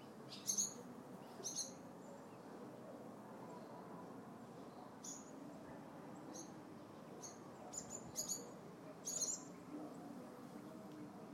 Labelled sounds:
Barn Swallow (Hirundo rustica)